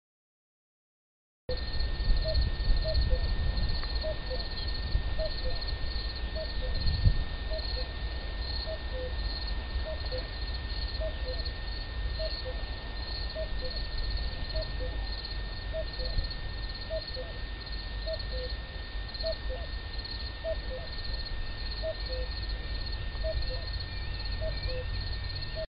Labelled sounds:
Common Cuckoo (Cuculus canorus)
- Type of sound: song
- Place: Gemeinde Illmitz, Neusiedl am See, Burgenland, Austria
- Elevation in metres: 120
- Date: 2016-05-21 07:27
- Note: During my stay (2 weeks in May) I heard this cuckoo on several days in the meadows and pastures around the Schrändlsee with some trees and hedges. The song of this cuckoo consisted of the common "cu-coo" but mainly of the recorded "co-hicc". The morning was sunny and mild with a gentle breeze. The record is a clip of a much longer video. A cricket was nearby